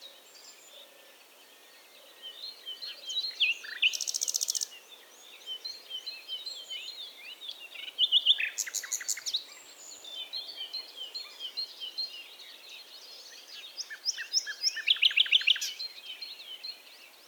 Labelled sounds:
Common Nightingale (Luscinia megarhynchos)
- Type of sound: song